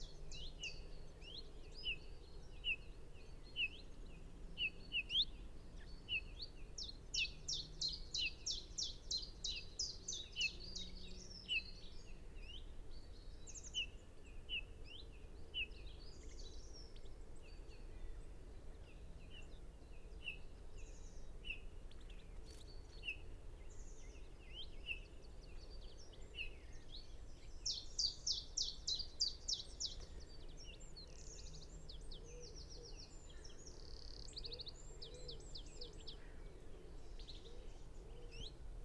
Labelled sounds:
Common Chiffchaff (Phylloscopus collybita)
- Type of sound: call, song
- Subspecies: collybita
- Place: Ryedale District (near East Lutton), North Yorkshire, England, United Kingdom
- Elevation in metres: 100
- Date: 2022-04-21 07:35